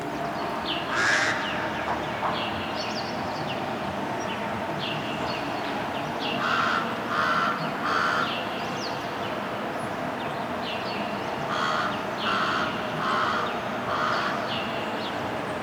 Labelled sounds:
Pied Crow (Corvus albus)
- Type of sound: call
- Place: Chirkos (near Addis Ababa), Addis Ababa, Ethiopia
- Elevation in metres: 2400
- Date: 2023-05-13 06:30